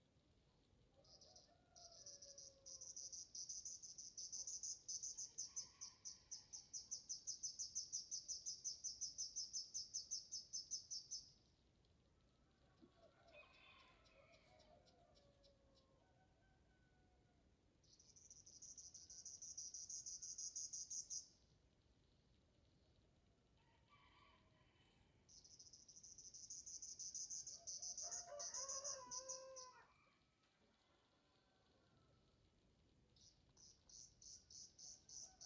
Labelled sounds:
Cyprus Wheatear (Oenanthe cypriaca)
- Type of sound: song
- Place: Tremithousa, Paphos, Cyprus
- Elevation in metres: 260
- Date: 2021-05-20 04:45